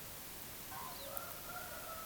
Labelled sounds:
Common Crane (Grus grus)
- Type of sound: flight call
- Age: juvenile
- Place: San-Gavino-Di-Carbini, Corse-du-Sud, Corse, France
- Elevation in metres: 50
- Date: 2020-11-08 06:09